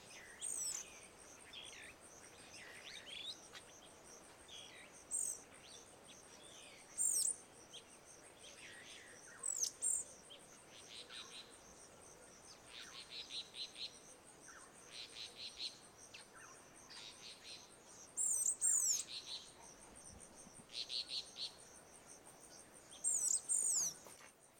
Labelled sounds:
Northern Black Flycatcher (Melaenornis edolioides)
- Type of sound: song
- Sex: male
- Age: adult
- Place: Kataba1 (near Diannah), Bignona, Région de Ziguinchor, Senegal
- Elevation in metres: 10
- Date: 2023-12-14 10:00